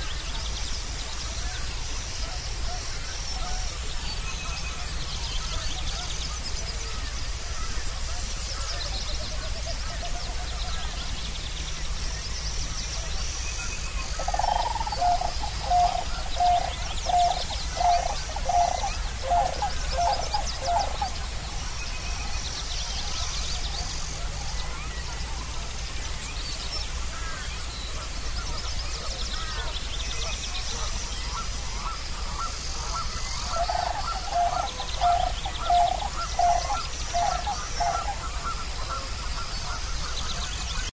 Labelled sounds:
Sandhill Crane (Antigone canadensis)
- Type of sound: call